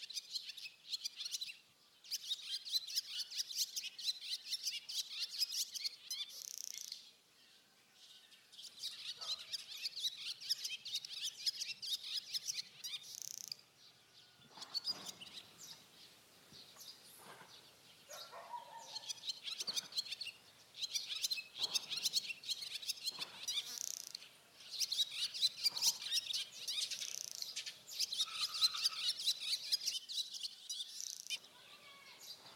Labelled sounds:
Barn Swallow (Hirundo rustica)
- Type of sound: song